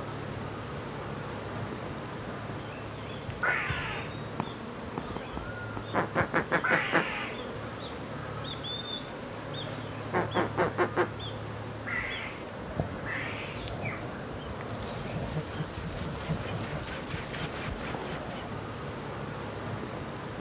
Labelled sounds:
Roseate Spoonbill (Platalea ajaja)